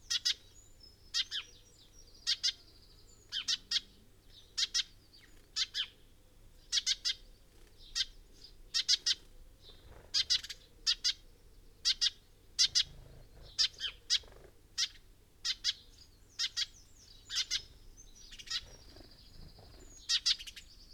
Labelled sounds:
Eurasian Tree Sparrow (Passer montanus)
- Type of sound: call